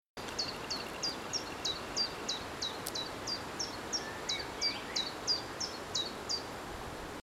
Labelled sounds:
Common Chiffchaff (Phylloscopus collybita)
- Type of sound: song
- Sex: female
- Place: Monor, Hungary
- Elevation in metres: 170
- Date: 2017-04-23 14:00
- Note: Singing on the top of a tree, looked like a warbler